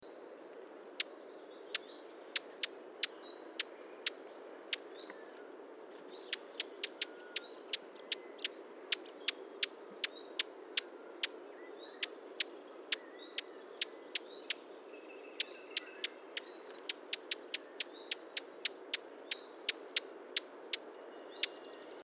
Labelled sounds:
Eurasian Blackcap (Sylvia atricapilla)
- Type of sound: call
- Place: Dune reserve near Castricum, Noord-Holland, Netherlands
- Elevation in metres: 0
- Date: 2009-04-22 13:49
- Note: Male, bird seen